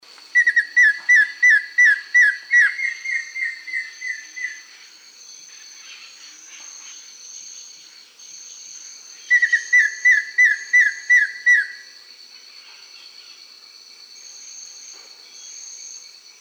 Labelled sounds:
Goeldi's Antbird (Percnostola goeldii)
- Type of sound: song
- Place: Reserva Extrativista Alto Juruá. Pedra Pintada, Brazil
- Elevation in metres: 230
- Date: 1999-09-13 08:17
- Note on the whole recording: Terra firme forest. Male in foreground, female in background, singing less frequently. After playback